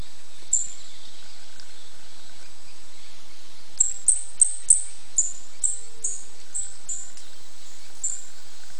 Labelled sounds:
White-browed Foliage-gleaner (Anabacerthia amaurotis)
- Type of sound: song
- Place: Salete, Santa Catarina, Brazil
- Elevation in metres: 550
- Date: 2011-05-11 14:58